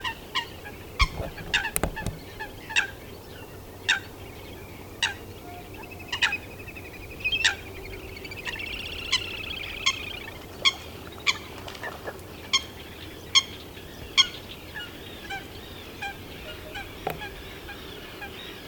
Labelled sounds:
Eurasian Coot (Fulica atra)
- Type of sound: call
- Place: 大宁水库及其东部永定河废弃河道, Beijing, China
- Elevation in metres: 45
- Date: 2022-05-22 10:32